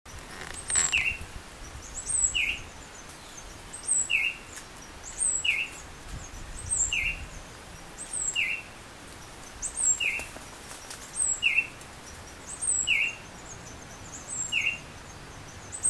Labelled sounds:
Grey-breasted Wood Wren (Henicorhina leucophrys)
- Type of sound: song
- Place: Libano, Tolima, Colombia
- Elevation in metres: 1500
- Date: 2013-10-22 16:30